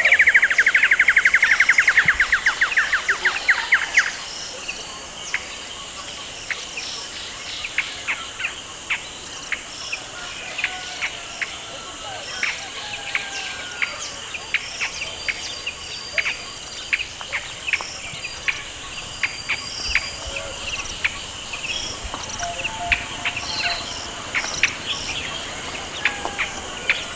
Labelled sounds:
Brown-crowned Tchagra (Tchagra australis)